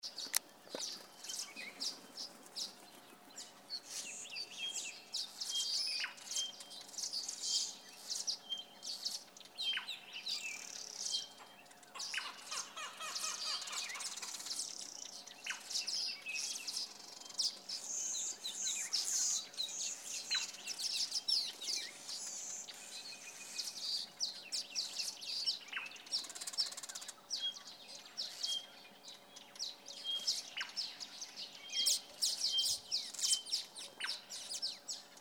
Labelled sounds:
Southern Masked Weaver (Ploceus velatus)
- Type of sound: song
- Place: Xaxaba, Ngamiland East, North-West District, Botswana
- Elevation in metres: 950
- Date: 2019-11-03 11:00
- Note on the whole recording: some other birds not identified